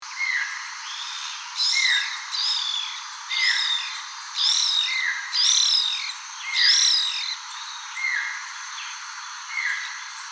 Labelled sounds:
Black-headed Parrot (Pionites melanocephalus)
- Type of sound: call
- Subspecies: pallidus
- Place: Yasuní Research Station, Parque Nacional Yasuní, Orellana, Ecuador
- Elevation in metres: 280
- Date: 2008-01-08 07:00